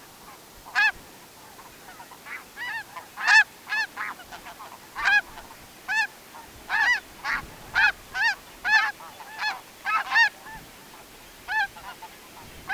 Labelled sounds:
Snow Goose (Anser caerulescens)